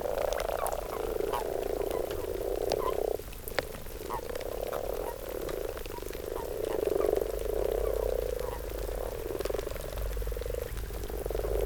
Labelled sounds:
Common Frog (Rana temporaria)
- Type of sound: advertisement call